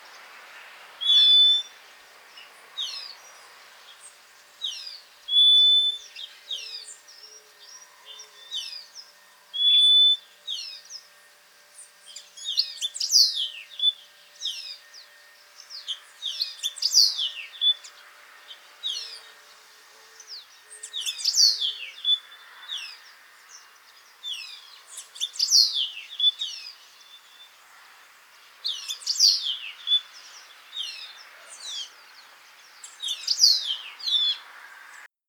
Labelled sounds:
Purple-throated Euphonia (Euphonia chlorotica)
- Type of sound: song
- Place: Brotas, Brotas, São Paulo, Brazil
- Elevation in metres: 650
- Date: 2019-04-21 09:30